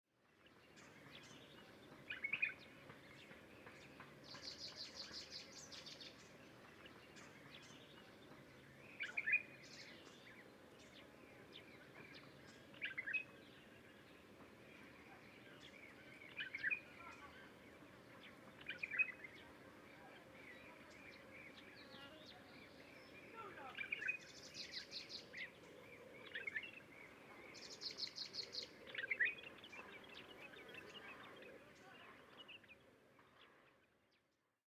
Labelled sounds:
White-eared Bulbul (Pycnonotus leucotis)
- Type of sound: song
- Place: Dez Protected Area, Iran
- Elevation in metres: 40
- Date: 2017-04-13 16:48